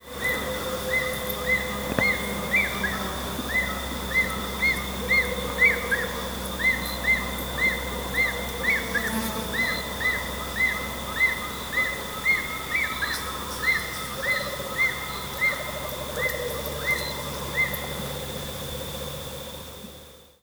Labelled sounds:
Ornate Hawk-Eagle (Spizaetus ornatus)
- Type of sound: song
- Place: Parque Provincial Uruguaí (Destacamento Uruzú), Argentina
- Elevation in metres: 300
- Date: 2022-02-09 06:00